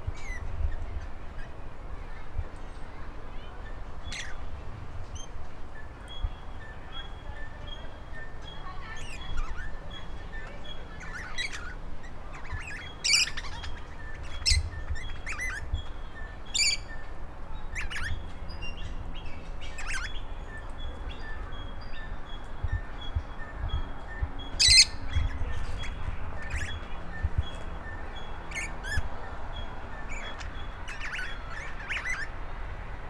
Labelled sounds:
Musk Lorikeet (Glossopsitta concinna)
- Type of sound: call